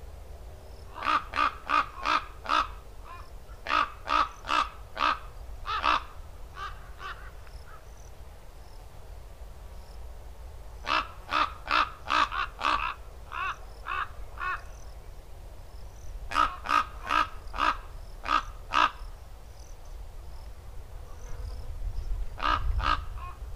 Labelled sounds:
Northern Raven (Corvus corax)